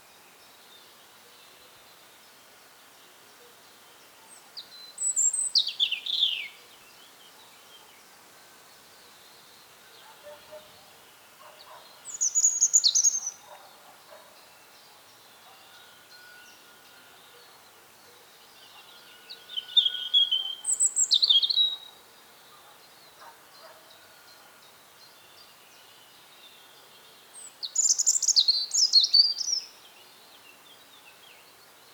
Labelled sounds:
European Robin (Erithacus rubecula)
- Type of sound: song